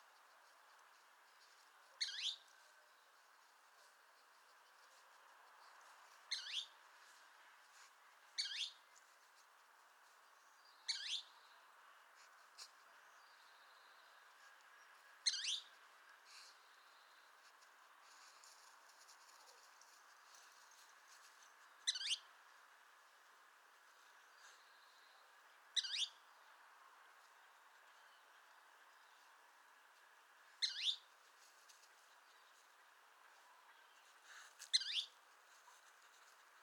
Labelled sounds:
Thick-billed Kingbird (Tyrannus crassirostris)
- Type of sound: call